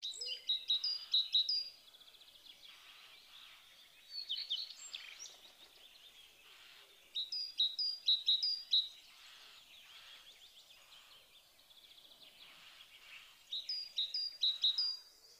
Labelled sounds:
Great Tit (Parus major)
- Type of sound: song
- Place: Gmina Żytno (near Pukarzów), Powiat radomszczański, Łódzkie, Poland
- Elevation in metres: 220
- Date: 2021-05-23 05:00